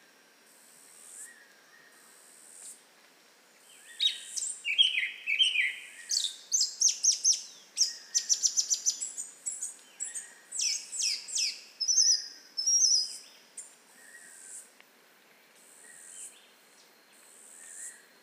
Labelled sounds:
Yellow-legged Thrush (Turdus flavipes)
- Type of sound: song